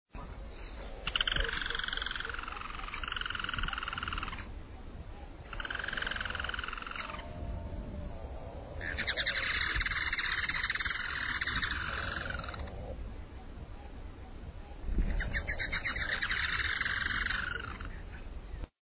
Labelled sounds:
Yellow-chinned Spinetail (Certhiaxis cinnamomeus)
- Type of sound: call, song
- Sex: female, male
- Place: Presidente Hayes Department, campsite at -23.34, -59.21, Paraguay
- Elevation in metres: 120
- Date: 2001-08-21 08:00
- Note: Calls or songs of three spinetails around a stick nest built on aquatic plants. One bird was expelled and the other produced duets. One of several temporal ponds along the mostly dry Río Yacaré